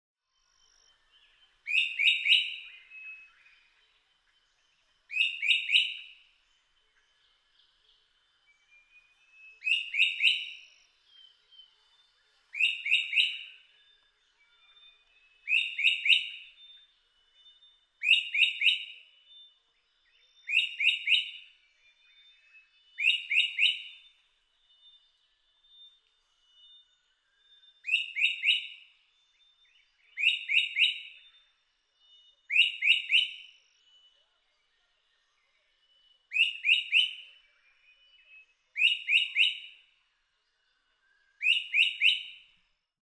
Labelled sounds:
Dusky Long-tailed Cuckoo (Cercococcyx mechowi)